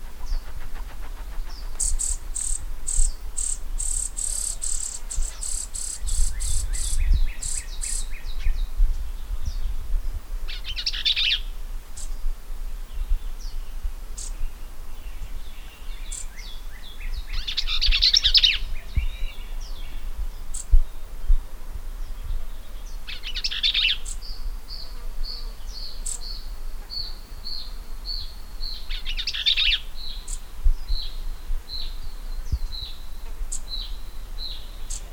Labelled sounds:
Bell's Vireo (Vireo bellii)
- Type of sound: song